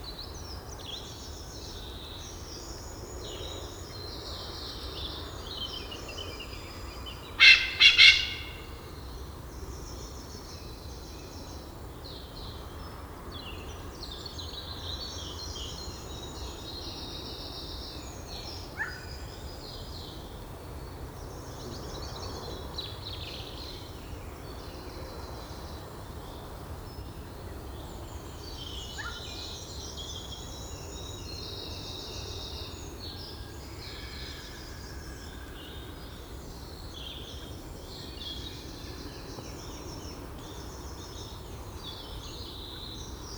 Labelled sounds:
Lady Amherst's Pheasant (Chrysolophus amherstiae)
- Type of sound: call